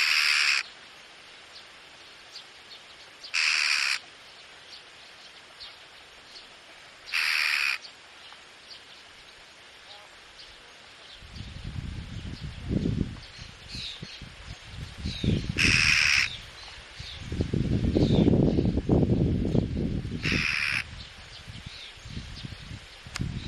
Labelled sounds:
Western Jackdaw (Coloeus monedula)
- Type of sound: call